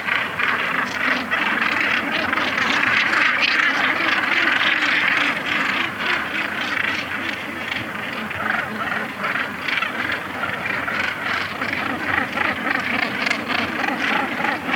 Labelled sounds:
Northern Gannet (Morus bassanus)
- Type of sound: call